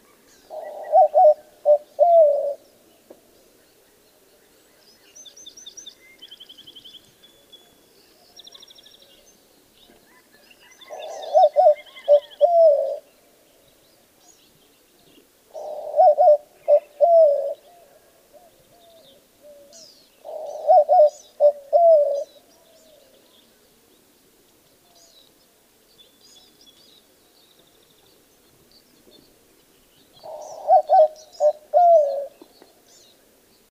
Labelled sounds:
White-winged Dove (Zenaida asiatica)
- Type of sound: song